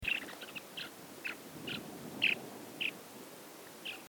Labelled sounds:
Pectoral Sandpiper (Calidris melanotos)
- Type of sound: flight call
- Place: Whalsay, Shetland, Scotland, United Kingdom
- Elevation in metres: 50
- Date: 2009-08-24
- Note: Juv bird